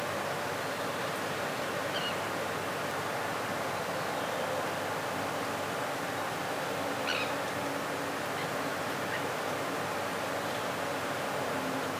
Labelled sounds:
Sandwich Tern (Thalasseus sandvicensis)
- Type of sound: call, flight call, nocturnal flight call
- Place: Montpellier, Hérault, Occitanie, France
- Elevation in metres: 40
- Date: 2024-04-15 04:29